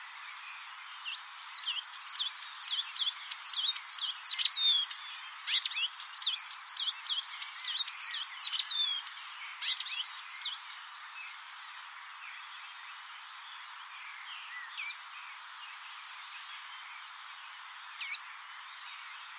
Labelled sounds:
Blue-grey Tanager (Thraupis episcopus)
- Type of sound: song
- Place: Zumba, Chinchipe, Zamora-Chinchipe, Ecuador
- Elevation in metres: 1200
- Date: 2015-01-09 07:30